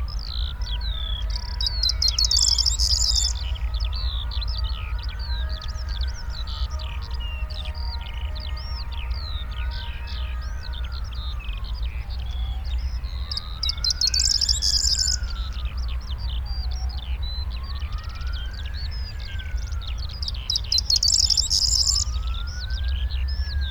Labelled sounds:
Corn Bunting (Emberiza calandra)